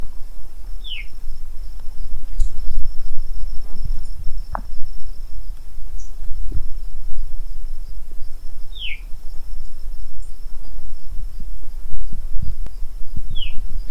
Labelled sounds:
Veery (Catharus fuscescens)
- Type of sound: call
- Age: adult
- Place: Santa Rita do Novo Destino, Goiás, Chácara Jayrson, Brazil
- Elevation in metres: 500
- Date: 2021-02-02 7:15